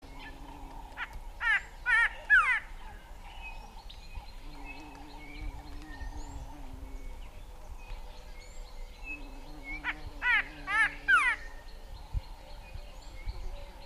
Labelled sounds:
Yellow-bellied Greenbul (Chlorocichla flaviventris)
- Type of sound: song
- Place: Zimbabwe Save Valley Conservancy, Zimbabwe
- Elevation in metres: 550
- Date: 2013-03-28 07:30